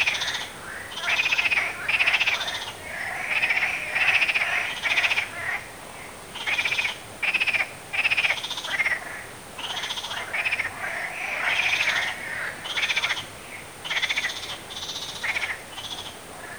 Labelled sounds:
Levante water frog (Pelophylax bedriagae)